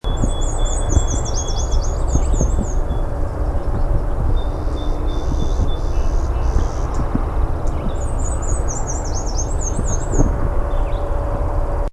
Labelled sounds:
Black-and-white Warbler (Mniotilta varia)
- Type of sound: song
- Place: Wood Buffalo (near Fort McMurray), Division No. 16, Alberta, Canada
- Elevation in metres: 260
- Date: 2014-06-19 05:00
- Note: Song at Sec 1 and 9. Really familiar